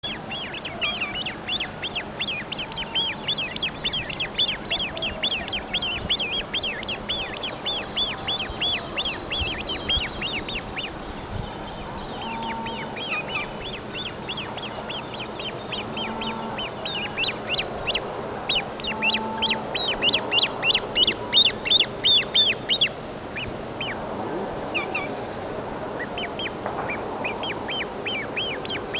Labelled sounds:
Great Crested Grebe (Podiceps cristatus)
- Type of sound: call
- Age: juvenile
- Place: Kozlovskiy rayon, Chuvashia, Russian Federation
- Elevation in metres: 50
- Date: 2015-07-19 04:30